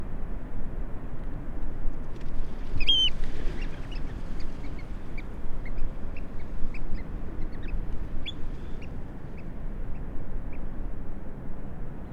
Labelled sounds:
Eurasian Oystercatcher (Haematopus ostralegus)
- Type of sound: call, flight call
- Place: Scarborough District, North Yorkshire, England, United Kingdom
- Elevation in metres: 40
- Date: 2017-02-10 11:26